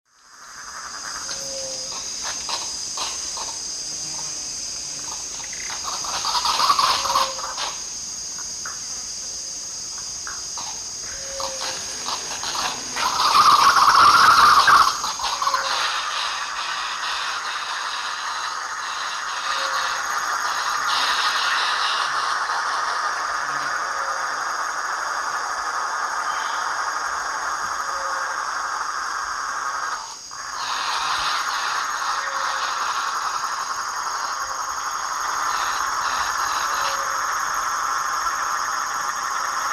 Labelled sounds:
Greater Ani (Crotophaga major)
- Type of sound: call
- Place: Sucumbíos: 'La Selva Jungle Lodge', n bank Río Napo, Ecuador
- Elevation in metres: 220